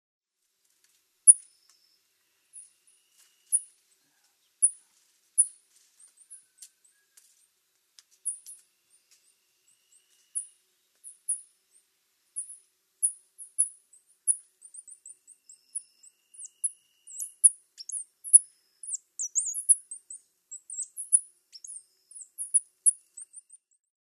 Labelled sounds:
Perija Brushfinch (Arremon perijanus)